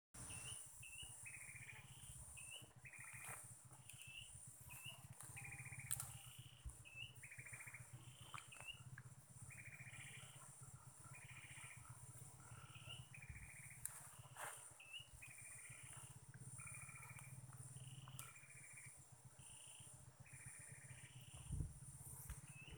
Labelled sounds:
Grey-backed Tailorbird (Orthotomus derbianus)
- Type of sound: call, song
- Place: Maria Aurora, Aurora, Central Luzon, Philippines
- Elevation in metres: 120
- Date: 2020-12-30 03:00